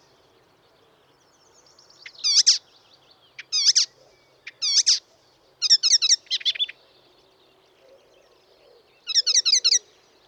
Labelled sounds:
Icterine Warbler (Hippolais icterina)
- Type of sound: song